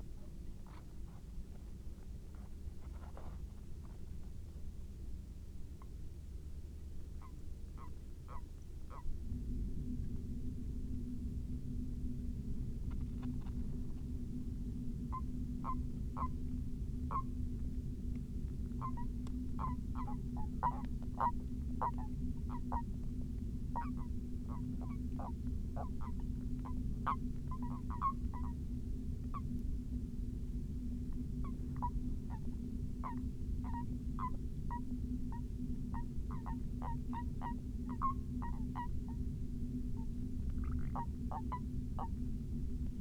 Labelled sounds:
Common Toad (Bufo bufo)
- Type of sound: advertisement call